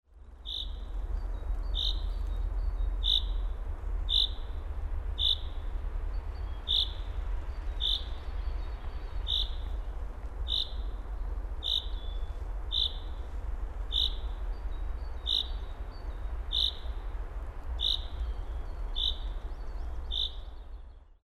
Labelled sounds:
Common Chaffinch (Fringilla coelebs)
- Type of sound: call
- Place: Zwierzyniecki Forest Nature Reserve, Białystok, Podlaskie Voivodeship, Poland
- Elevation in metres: 170
- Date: 2016-04-27 08:30
- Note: Type of rain call refered in literature as rülsch or hrreet call